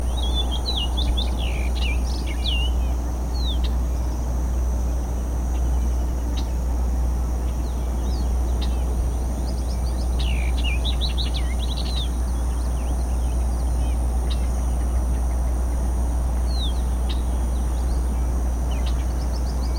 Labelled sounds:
Ochre Oriole (Icterus fuertesi)
- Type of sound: song
- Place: Minatitlan, refineria de SAnta Alejandrina, Veracruz, Mexico
- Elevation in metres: 40
- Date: 2013-07-15 07:30